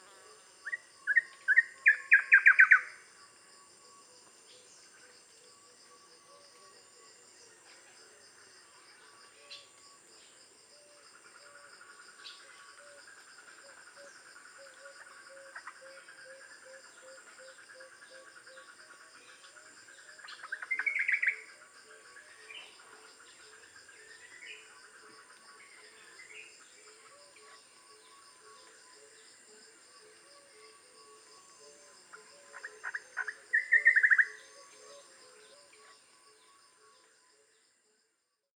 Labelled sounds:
Western Nicator (Nicator chloris)
- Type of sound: song